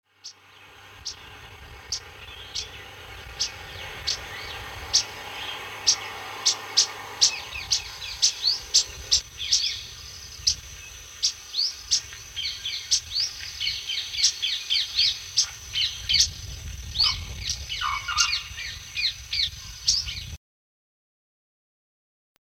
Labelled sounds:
Thick-billed Flowerpecker (Dicaeum agile)
- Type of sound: call
- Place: Yala, Sri Lanka